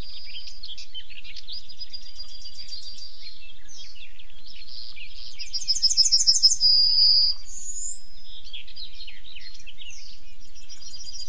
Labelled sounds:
Yellowhammer (Emberiza citrinella)
- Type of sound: song